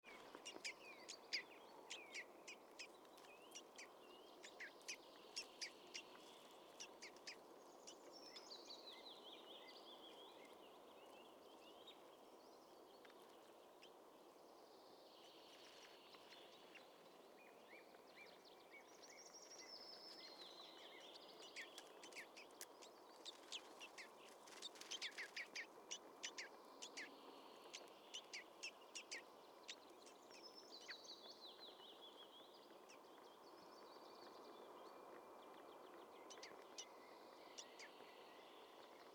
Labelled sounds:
Parrot Crossbill (Loxia pytyopsittacus)
- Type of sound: call
- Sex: female, male
- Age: juvenile
- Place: Tivedens National Park, Västergötland, Sweden
- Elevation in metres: 170
- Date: 2016-03-19 10:13
- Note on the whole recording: Feeding family group